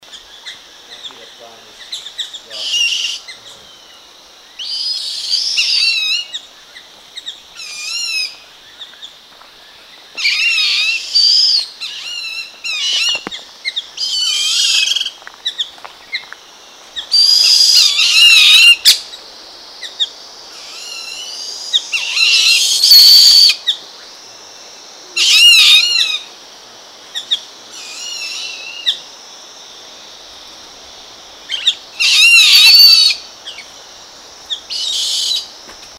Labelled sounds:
White-throated Laughingthrush (Pterorhinus albogularis)
- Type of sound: alarm call, call
- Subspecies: albogularis
- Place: Zhemgang, Bhutan
- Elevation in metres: 1900
- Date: 2012-11-11 11:00
- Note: A large group moving the open understory next to the road